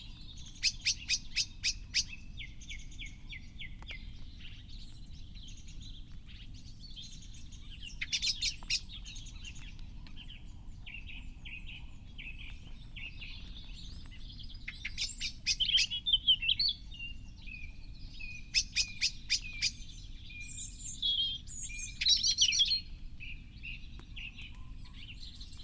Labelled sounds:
European Robin (Erithacus rubecula)
- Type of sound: song